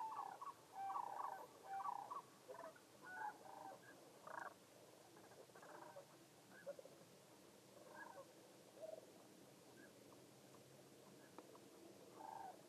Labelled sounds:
Sandhill Crane (Antigone canadensis)
- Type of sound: call